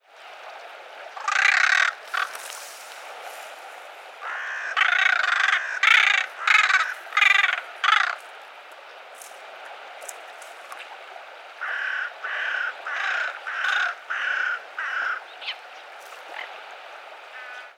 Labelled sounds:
Carrion Crow (Corvus corone)
- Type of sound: call
- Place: Louis Bourget Park (near Lausanne), Lausanne, Vaud, Switzerland
- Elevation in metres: 380
- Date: 2019-01-05 13:00